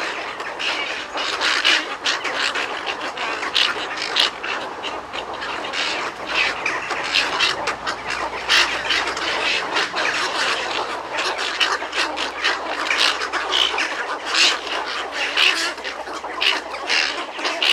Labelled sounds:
Western Cattle Egret (Bubulcus ibis)